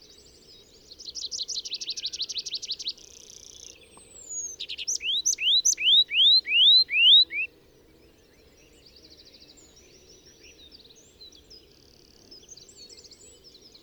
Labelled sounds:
Tree Pipit (Anthus trivialis)
- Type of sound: song